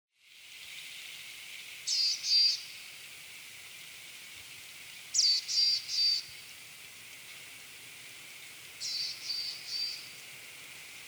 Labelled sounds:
Boreal Chickadee (Poecile hudsonicus)
- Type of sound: call
- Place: Forest Road 152 area, off of Gunflint Trail, Superior National Forest (near Grand Marais), Cook County, Minnesota, United States
- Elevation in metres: 550
- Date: 2014-10-20 08:22